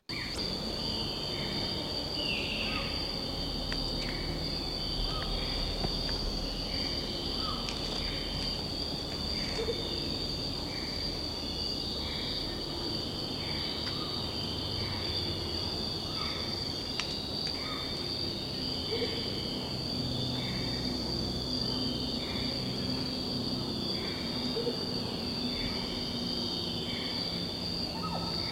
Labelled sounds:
Cauca Guan (Penelope perspicax)
- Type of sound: call
- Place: Reserva privada Yotoco, Yotoco, Valle del Cauca, Colombia
- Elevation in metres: 1400
- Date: 2003-02-12